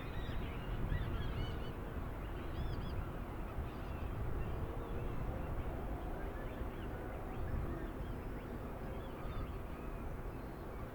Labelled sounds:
Boyd's Shearwater (Puffinus boydi)